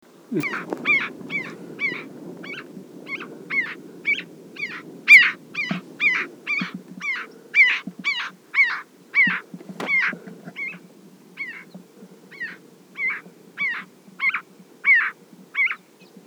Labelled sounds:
Red-billed Chough (Pyrrhocorax pyrrhocorax)
- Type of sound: alarm call
- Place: Çamardı, Nigde, Turkey
- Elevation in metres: 3500
- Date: 2000-05-08